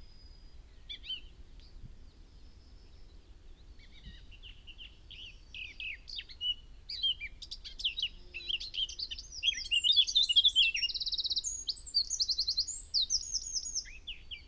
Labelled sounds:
Eurasian Blackcap (Sylvia atricapilla)
- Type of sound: song